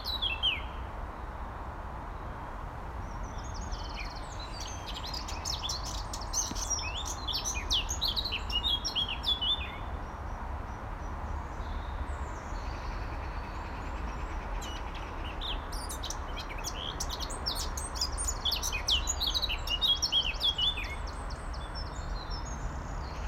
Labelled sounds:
Eurasian Blackcap (Sylvia atricapilla)
- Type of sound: song